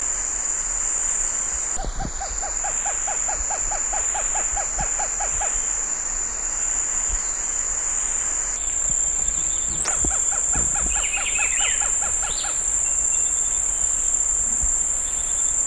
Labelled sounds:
Bicolored Hawk (Accipiter bicolor)
- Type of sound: call
- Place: Palmichal area, Carabobo, Venezuela
- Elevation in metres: 600
- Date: 1995-06-11 09:30
- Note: ID certainty 100%. (Archiv. tape 19 side B track 1 seq. A)